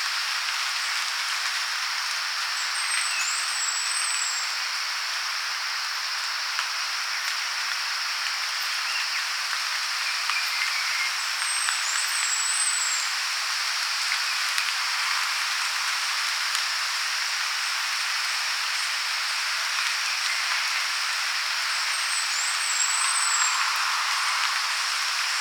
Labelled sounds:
Bicol Ground Warbler (Robsonius sorsogonensis)
- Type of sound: song